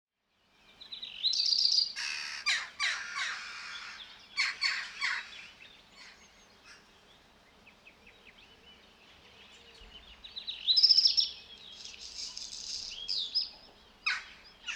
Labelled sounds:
Black Redstart (Phoenicurus ochruros)
- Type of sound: song
- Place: Cordes-sur-Ciel, Tarn, Occitanie, France
- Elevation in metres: 280
- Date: 2022-05-25 08:00